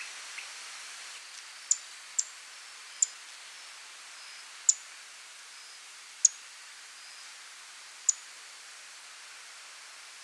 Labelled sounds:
Tropical Parula (Setophaga pitiayumi)
- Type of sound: call